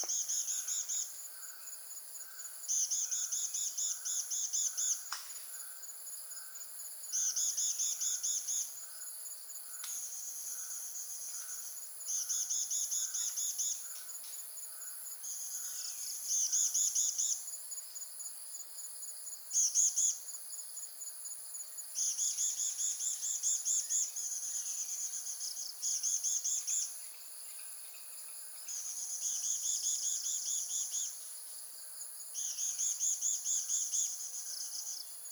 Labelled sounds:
Rufescent Prinia (Prinia rufescens)
- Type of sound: call
- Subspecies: dalatensis
- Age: adult, juvenile
- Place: Cat Tien National Park, Đồng Nai, Vietnam
- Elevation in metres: 150
- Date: 2022-09-23 17:30